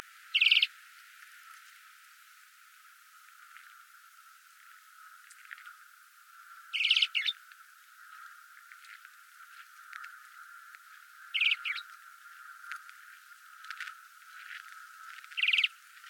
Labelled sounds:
Crissal Thrasher (Toxostoma crissale)
- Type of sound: call
- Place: Henderson Bird Viewing Preserve, Henderson, Nevada, United States
- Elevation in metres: 650
- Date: 2007-09-30 09:00
- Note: In response to playback of own calls; airplane noise filtered out